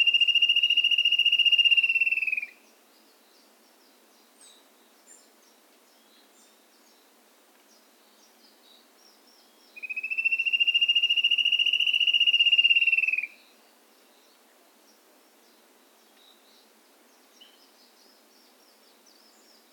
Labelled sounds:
Spot-backed Antshrike (Hypoedaleus guttatus)
- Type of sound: song